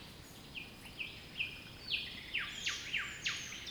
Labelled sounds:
Rusty-winged Starling (Aplonis zelandica)
- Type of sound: call
- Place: Espiritu Santo (near Batouna), Sanma Province, Vanuatu
- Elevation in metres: 1157
- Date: 2021-09-01 8:55